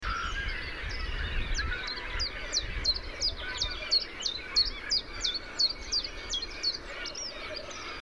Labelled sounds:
Common Chiffchaff (Phylloscopus collybita)
- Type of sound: song
- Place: Fågelsundet, Uppland, Sweden
- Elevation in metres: 0
- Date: 1992-05-03 09:00